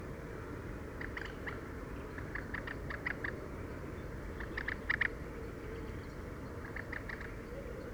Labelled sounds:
Common Moorhen (Gallinula chloropus)
- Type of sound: nocturnal flight call
- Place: Saint-Junien, Haute-Vienne, Nouvelle-Aquitaine, France
- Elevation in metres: 220
- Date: 2022-04-17 02:14